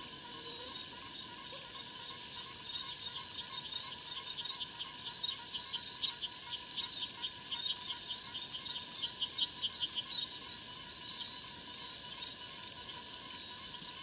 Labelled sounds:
Desert Froglet (Crinia deserticola)
- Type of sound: advertisement call